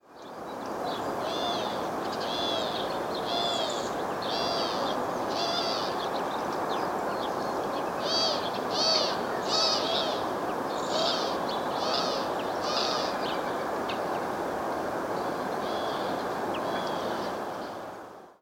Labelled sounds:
Eurasian Collared Dove (Streptopelia decaocto)
- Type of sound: call
- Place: Tarnos, Landes, Nouvelle-Aquitaine, France
- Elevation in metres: 40
- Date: 2020-11-22 08:38